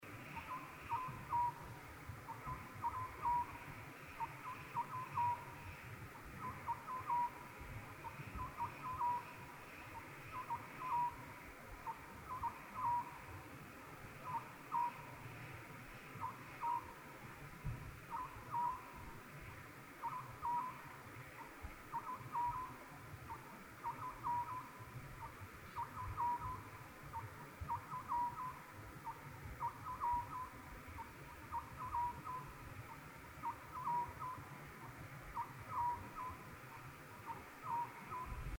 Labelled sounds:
Oriental Scops Owl (Otus sunia)
- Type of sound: song
- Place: Beijing, 北京市, China
- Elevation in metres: 50
- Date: 2024-04-18 20:42